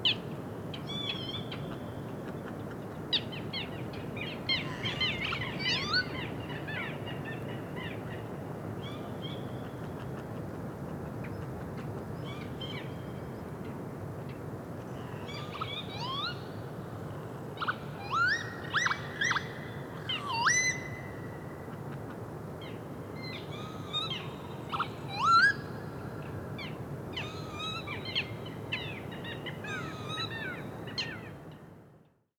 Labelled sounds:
Northern Lapwing (Vanellus vanellus)